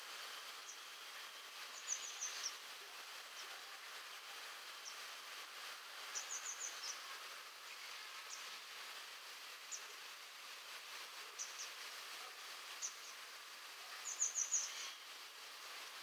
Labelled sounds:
Grey Wagtail (Motacilla cinerea)
- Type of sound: flight call
- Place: Plaça Vila VNG - Catalunya, Spain
- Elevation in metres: 20
- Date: 2021-12-04 07:40